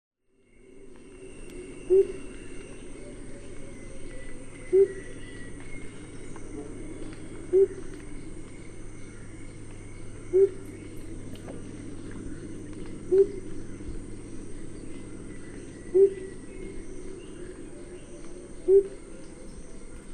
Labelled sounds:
Yellow-billed Barbet (Trachyphonus purpuratus)
- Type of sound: song
- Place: Nyamibe Forest (Bonkro), Ghana
- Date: 2022-03-21 09:00